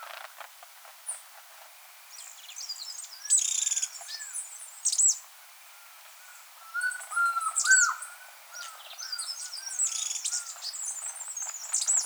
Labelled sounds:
Unstreaked Tit-Tyrant (Uromyias agraphia)
- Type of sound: call